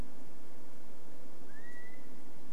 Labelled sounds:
Eurasian Curlew (Numenius arquata)
- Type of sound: nocturnal flight call
- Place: La Roche-sur-Yon, Vendée, Pays de la Loire, France
- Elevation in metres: 60
- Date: 2020-06-22 01:25